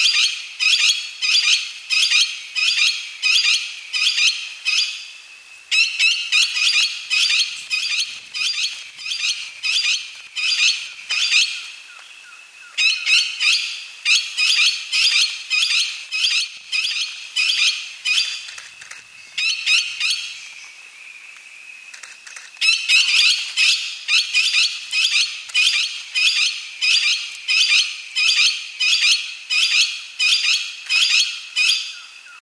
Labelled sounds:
Dusky Parrot (Pionus fuscus)
- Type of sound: song